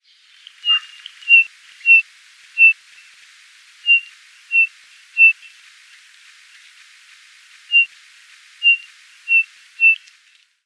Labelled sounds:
Chinspot Batis (Batis molitor)
- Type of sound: call
- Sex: male
- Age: adult
- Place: City of Matlosana (near Klerksdorp), Southern DC, North West, South Africa
- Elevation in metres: 1300
- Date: 2020-05-15 08:30
- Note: Bird calling from edge of suburb in a small patch of thorn trees